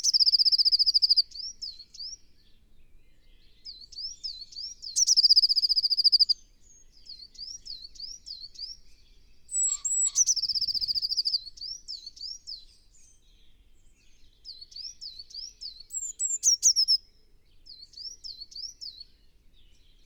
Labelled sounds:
Coal Tit (Periparus ater)
- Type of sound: song